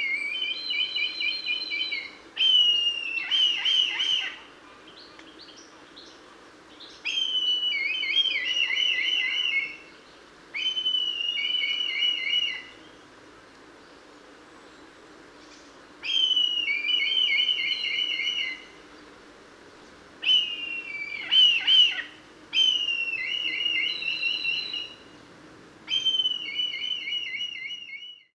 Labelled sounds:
Red Kite (Milvus milvus)
- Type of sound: begging call